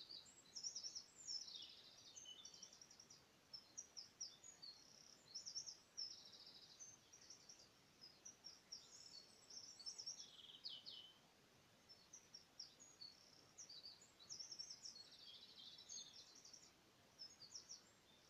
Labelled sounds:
Eurasian Wren (Troglodytes troglodytes)
- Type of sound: begging song